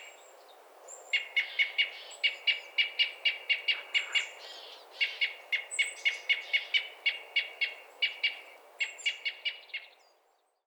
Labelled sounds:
Red Crossbill (Loxia curvirostra)
- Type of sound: call